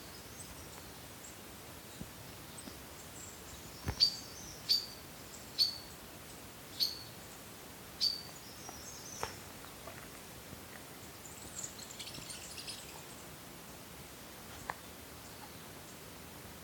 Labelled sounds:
Buffy Tuftedcheek (Pseudocolaptes lawrencii)
- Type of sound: song
- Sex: male
- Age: adult
- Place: Copey, Dota, San José, Costa Rica
- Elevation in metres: 2600
- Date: 2021-03-07 09:30